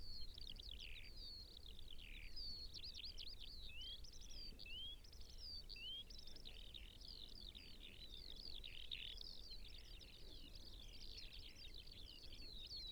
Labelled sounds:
Eurasian Skylark (Alauda arvensis)
- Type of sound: song